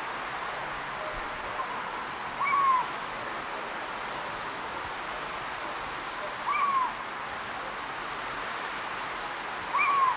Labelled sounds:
Little Owl (Athene noctua)
- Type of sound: song